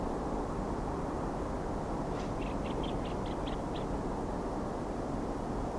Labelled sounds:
Ring Ouzel (Turdus torquatus)
- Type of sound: nocturnal flight call
- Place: Mouroux, Seine-et-Marne, Île-de-France, France
- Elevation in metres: 140
- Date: 2023-04-10 04:00